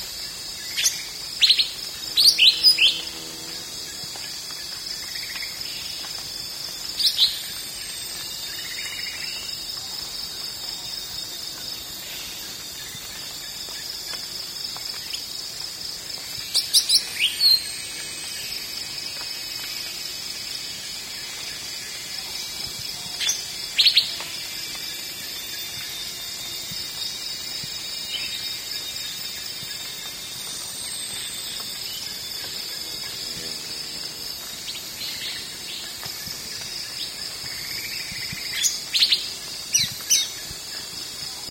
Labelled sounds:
Blue-winged Leafbird (Chloropsis moluccensis)
- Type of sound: call